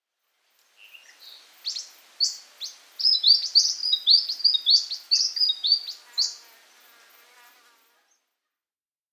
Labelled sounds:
Eastern Spinebill (Acanthorhynchus tenuirostris)
- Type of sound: song
- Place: Barren Grounds, New South Wales, Australia
- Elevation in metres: 600
- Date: 2012-10-10 08:30